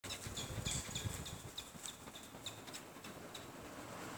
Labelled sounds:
Peregrine Falcon (Falco peregrinus)
- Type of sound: flight call
- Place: Villa Urquiza, Comuna 12, Buenos Aires, Argentina
- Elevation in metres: 30
- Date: 2017-11-05 16:05
- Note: El individuo se encontraba volando alrededor de un edificio y mientras vocalizaba